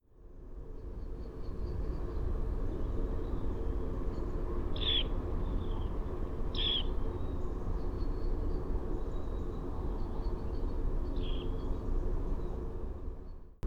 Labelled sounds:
Dunlin (Calidris alpina)
- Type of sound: flight call
- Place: Norwich, Norfolk, England, United Kingdom
- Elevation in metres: 10
- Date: 2020-11-05 01:30